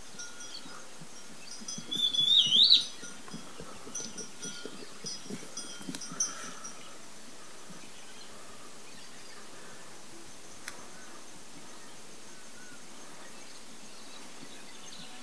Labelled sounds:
Stripe-backed Antbird (Myrmorchilus strigilatus)
- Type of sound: song